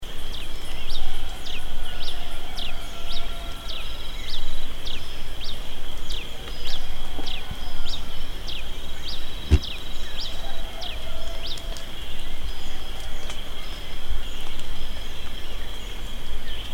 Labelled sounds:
Red Pileated Finch (Coryphospingus cucullatus)
- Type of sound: song
- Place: Reserva Ecológica de Guapi Açu (REGUA), RJ, Brazil
- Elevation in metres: 30
- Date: 2014-09-24 05:21
- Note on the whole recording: Bird singing oscillating song some ways up a hill of early secondary growth from main wetland pond. Signal amplified several dB